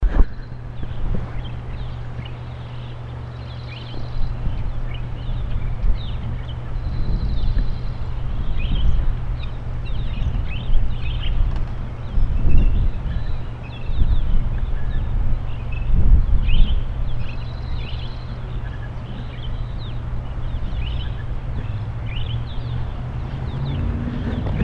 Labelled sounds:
Dark-eyed Junco (Junco hyemalis)
- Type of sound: song
- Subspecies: mearnsi
- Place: Neihart, Cascade County, Montana, United States
- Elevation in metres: 1700
- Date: 2016-03-26 09:17